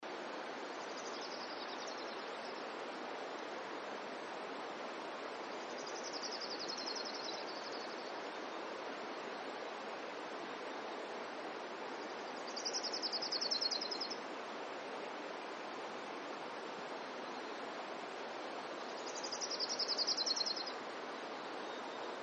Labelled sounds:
Myrtle Warbler (Setophaga coronata)
- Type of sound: song
- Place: Polychrome Mountain - Station 2, AK, United States
- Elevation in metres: 1072
- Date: 2011-06-19 04:25